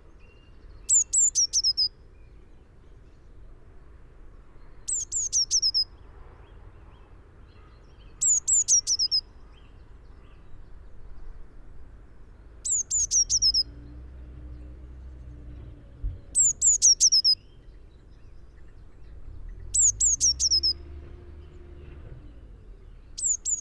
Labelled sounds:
Eurasian Blue Tit (Cyanistes caeruleus)
- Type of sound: call